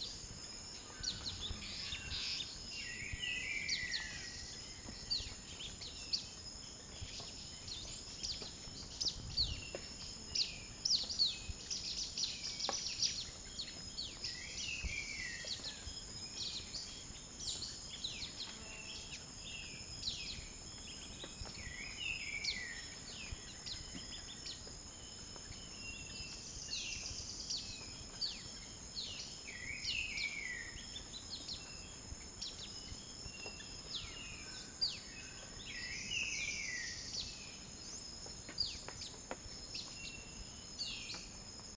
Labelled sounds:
Dot-winged Antwren (Microrhopias quixensis)